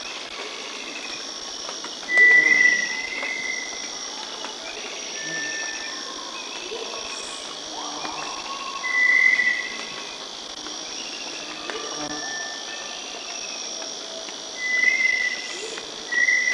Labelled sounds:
Little Tinamou (Crypturellus soui)
- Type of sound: song